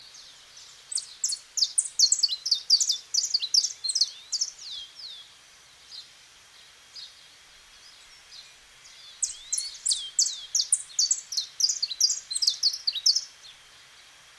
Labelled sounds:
Saffron Finch (Sicalis flaveola)
- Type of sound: song
- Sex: male
- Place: Doutor Pedrinho, Santa Catarina, Brazil
- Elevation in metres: 500
- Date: 2015-12-25 09:01